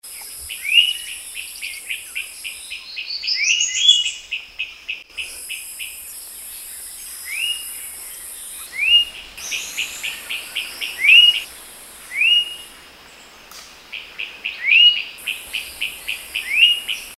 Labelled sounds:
Waller's Starling (Onychognathus walleri)
- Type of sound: song
- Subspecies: preussi
- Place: Mount Cameroon, Cameroon
- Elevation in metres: 800
- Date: 2012-03-27
- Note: Bird not seen but matches recordings of Rasmussen on AVoCet, first thought it was an oriole